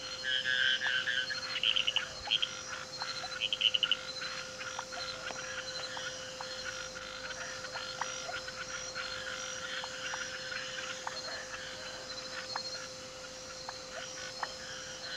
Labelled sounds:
Dendropsophus marmoratus